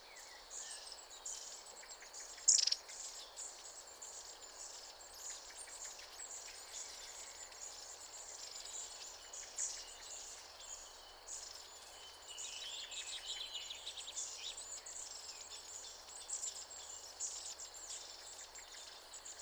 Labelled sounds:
Long-tailed Tit (Aegithalos caudatus)
- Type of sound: call